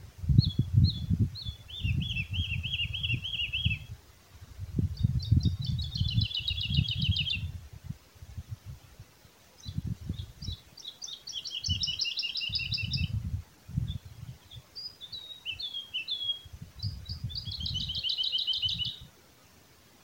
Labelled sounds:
Woodlark (Lullula arborea)
- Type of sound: song